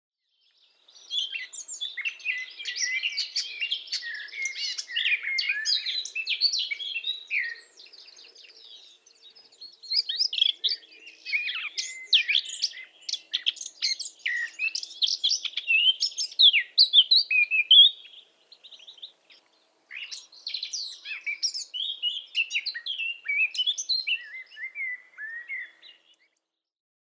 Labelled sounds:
Eurasian Blackcap (Sylvia atricapilla)
- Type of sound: song
- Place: Helgøya, Ringsaker, Hedmark, Norway
- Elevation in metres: 280
- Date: 2017-05-02 08:45
- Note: Mimicry of a Common blackbird